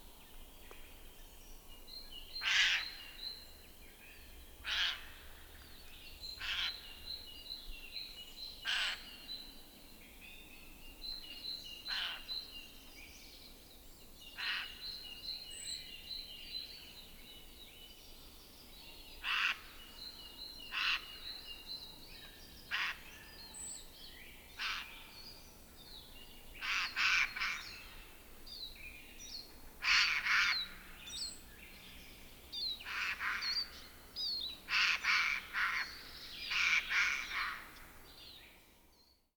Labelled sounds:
Eurasian Jay (Garrulus glandarius)